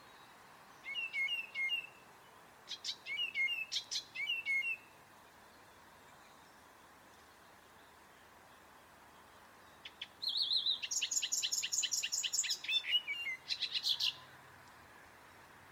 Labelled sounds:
Icterine Warbler (Hippolais icterina)
- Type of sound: song